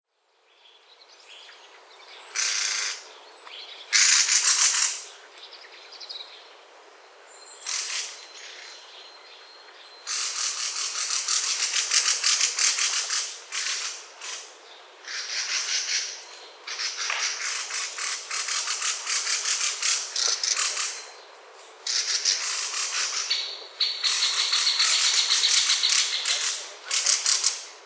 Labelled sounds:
Mistle Thrush (Turdus viscivorus)
- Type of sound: call
- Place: Naturpark Stromberg-Heuchelberg, Baden-Württemberg, Germany
- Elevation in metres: 280
- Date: 2014-09-27
- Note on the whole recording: Part 1: Two Mistle Thrushes, one bird chasing the other bird through treetops. Part 2: Both Thrushes perched high up in trees, distance about 5 metres, one bird calling, the other is silent. Finally the calling bird launches an attack and drives the silent bird away. Early afternoon in deciduous forest